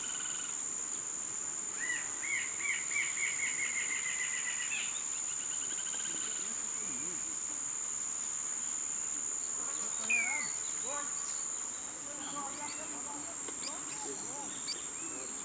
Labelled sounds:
Rufous-winged Antshrike (Thamnophilus torquatus)
- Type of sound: song